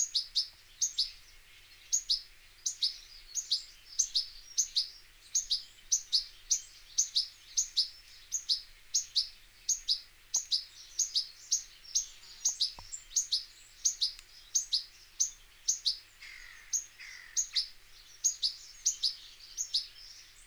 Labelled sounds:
European Goldfinch (Carduelis carduelis)
- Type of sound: begging call